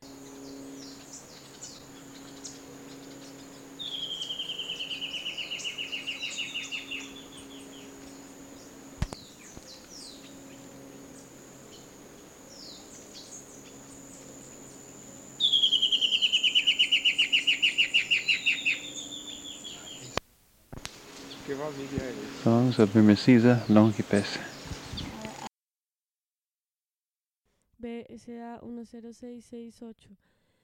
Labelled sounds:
White-bellied Antbird (Myrmeciza longipes)
- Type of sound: song
- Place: Arauca, Arauca, Caño Limón, Colombia
- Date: 1991-05-26